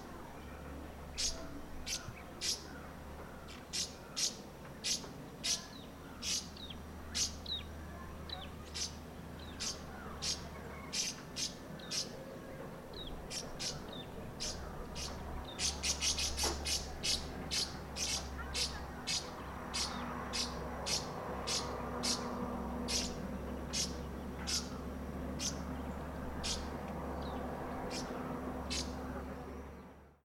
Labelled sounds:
Black-winged Lovebird (Agapornis taranta)